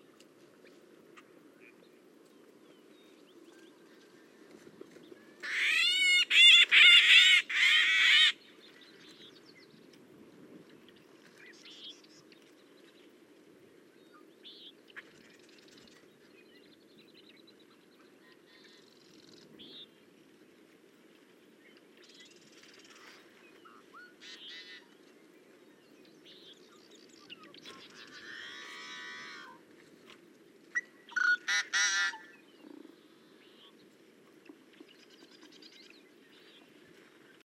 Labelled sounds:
Yellow-headed Blackbird (Xanthocephalus xanthocephalus)